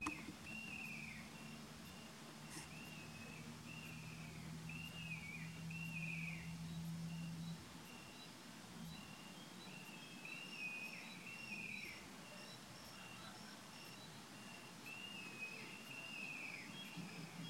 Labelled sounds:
Montane Nightjar (Caprimulgus poliocephalus)
- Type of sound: song
- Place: Karen, Nairobi, Kenya
- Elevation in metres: 1900
- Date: 2017-03-13 23:32
- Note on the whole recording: Two birds responding to each other, one somewhat distant. Semi-wooded and mature brushy, but suburban habitat